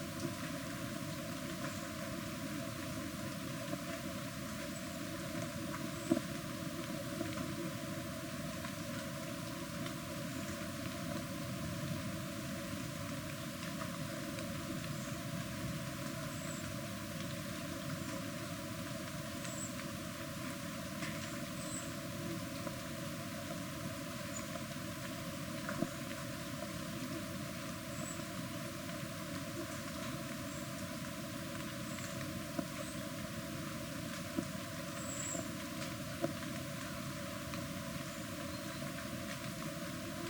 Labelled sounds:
Common Blackbird (Turdus merula)
- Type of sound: call, dawn song, song
- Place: diedorf, kursana..domizil..'haus vinzenz'/schwaben, bayern, Germany
- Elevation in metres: 500
- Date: 2023-07-01